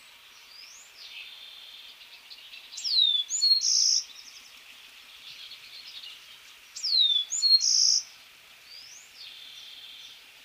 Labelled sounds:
Bewick's Wren (Thryomanes bewickii)
- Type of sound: song